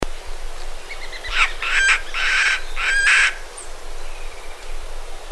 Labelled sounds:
Golden-green Woodpecker (Piculus chrysochloros)
- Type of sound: canto
- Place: Reserva do Sítio Nascente, Araripe-CE, Ceará, Brazil
- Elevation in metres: 675
- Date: 2015-02-16 07:30
- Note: habitat:Mata Seca; recorder:Sony PCM-M10; microphone:Sennheiser ME-066; volume setting:5.; weather:Ensolarado